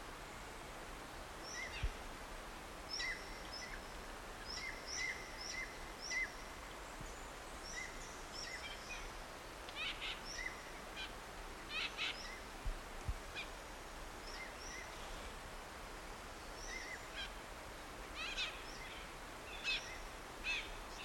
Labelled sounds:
Golden-plumed Parakeet (Leptosittaca branickii)
- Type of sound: call